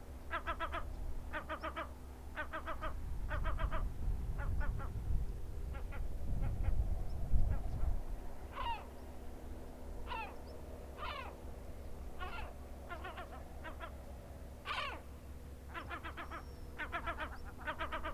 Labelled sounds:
Great Black-backed Gull (Larus marinus)
- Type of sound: alarm call